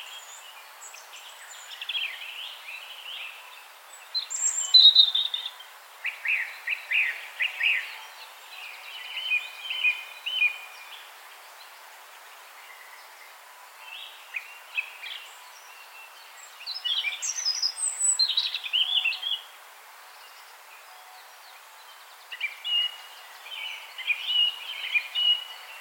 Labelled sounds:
Song Thrush (Turdus philomelos)
- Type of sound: song